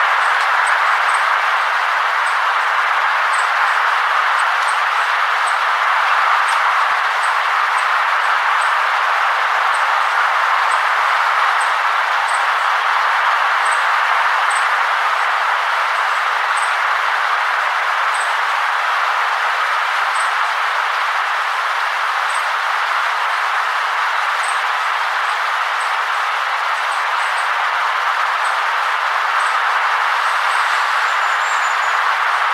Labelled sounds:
Dark-eyed Junco (Junco hyemalis)
- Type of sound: call
- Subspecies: caniceps
- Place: South Fork of Cave Creek Canyon, Chiricahua Mountains, Cochise County, Arizona, United States
- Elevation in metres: 1600
- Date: 2015-04-23 11:00